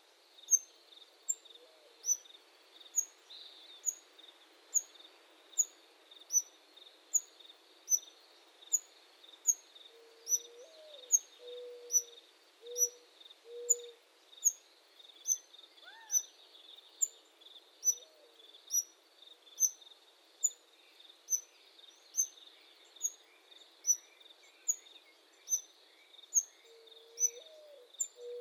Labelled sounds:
Blue-throated Mountaingem (Lampornis clemenciae)
- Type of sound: song